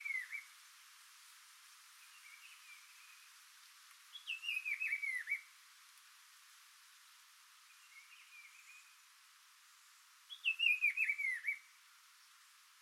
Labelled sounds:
Black-billed Peppershrike (Cyclarhis nigrirostris)
- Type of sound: song
- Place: AICA La Patasola, Vereda Boquía, Salento, Quindio, Colombia
- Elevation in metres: 2300
- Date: 2012-07-22 13:00